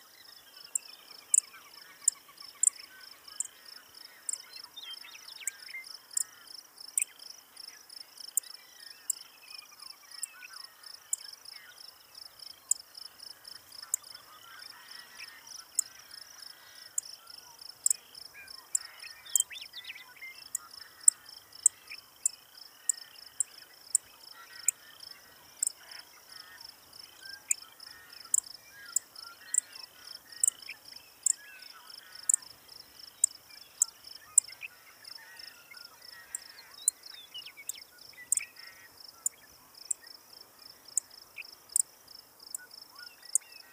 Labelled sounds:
Grasshopper Sparrow (Ammodramus savannarum)